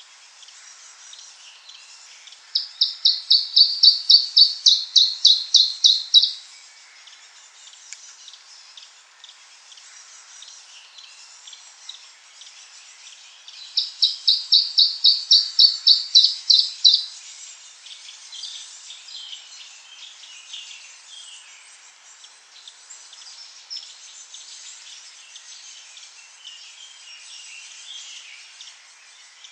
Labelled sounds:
Iberian Chiffchaff (Phylloscopus ibericus)
- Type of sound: song